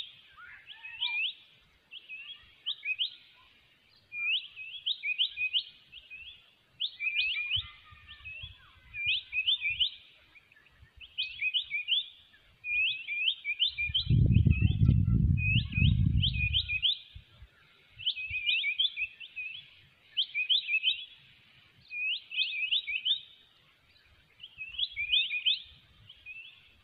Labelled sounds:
White-browed Scrub Robin (Cercotrichas leucophrys)
- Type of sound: song